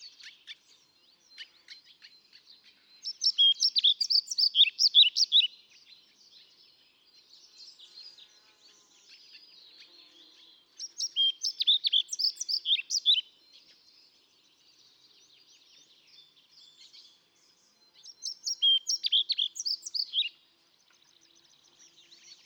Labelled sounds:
European Pied Flycatcher (Ficedula hypoleuca)
- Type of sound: song